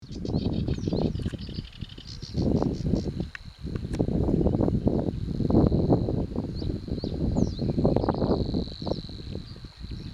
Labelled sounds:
Common Reed Bunting (Emberiza schoeniclus)
- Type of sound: song
- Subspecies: ukrainae
- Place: Toky, Pidvolochys'kyi district, Ternopil's'ka oblast, Ukraine
- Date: 2020-06-07 20:10